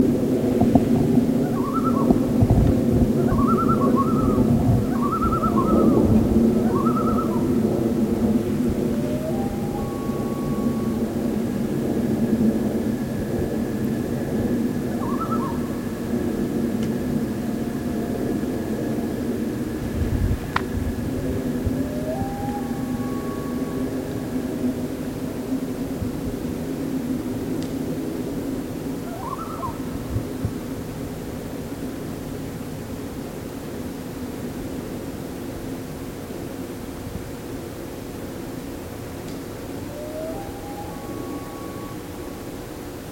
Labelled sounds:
Common Loon (Gavia immer)
- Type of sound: call
- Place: West Mount Vernon, Kennebec County, Maine, United States
- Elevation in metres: 110
- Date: 2016-06-24 23:31
- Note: Common loons recorded from a field about 200 m from two lakes. The loons were much more distant and calling from the south. The sound of a plane is also audible. Equipment: Sony PCM-M10 and a Sennheiser MKE-400. Modifications to the file: cropped and amplified by 10 dB. It would be nice if XC would adopt names widely used in North America for North American birds. This is a major shortcoming of Xeno-Canto. In North America this bird is known as the Common Loon